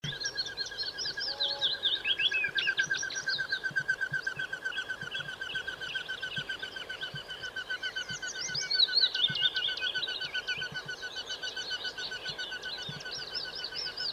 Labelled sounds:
Common Goldeneye (Bucephala clangula)
- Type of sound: wingbeats
- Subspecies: clangula
- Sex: male
- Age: adult
- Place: Sgeith Chùrr, Highland, Scotland, United Kingdom
- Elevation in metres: 200
- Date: 2020-05-03 11:17
- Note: Sound of wingbeats of adult male Goldeneye flying down the River Spè